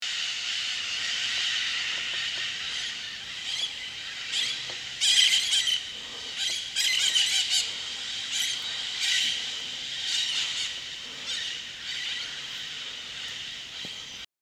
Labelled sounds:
Scarlet-fronted Parakeet (Psittacara wagleri)
- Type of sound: flight call
- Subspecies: transilis
- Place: Cerro Negro, Caripe, Monagas, Venezuela
- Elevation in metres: 1300
- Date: 2014-08-14 09:00
- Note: a flock of 50 birds flying over the forest - 2 couples split the crowd and flying in the other direction to us